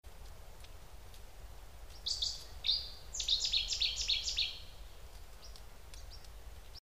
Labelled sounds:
Cetti's Warbler (Cettia cetti)
- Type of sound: song
- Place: arroyo algarbe, hinojos, huelva, andalucía, Spain
- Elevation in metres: 60
- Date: 2017-09-19